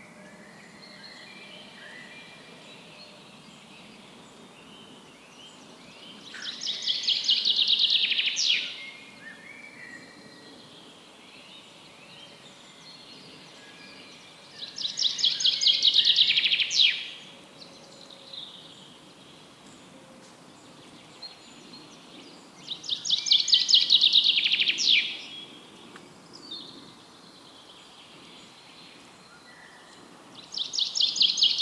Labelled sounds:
Common Chaffinch (Fringilla coelebs)
- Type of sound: song